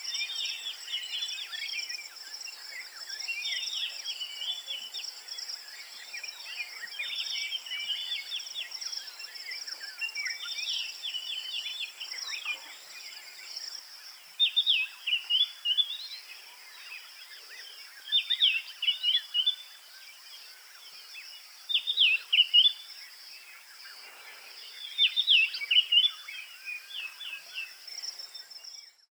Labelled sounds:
Spotted Palm Thrush (Cichladusa guttata)
- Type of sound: song